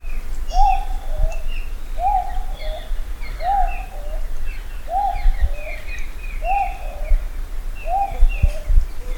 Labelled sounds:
MacKinlay's Cuckoo-Dove (Macropygia mackinlayi)
- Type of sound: song
- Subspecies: arossi
- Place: Mt. Balbi, Autonomous Region of Bougainville, Papua New Guinea
- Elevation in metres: 2100
- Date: 2022-11-05 12:10